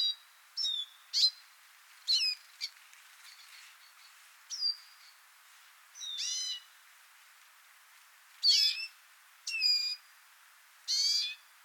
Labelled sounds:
Lesser Goldfinch (Spinus psaltria)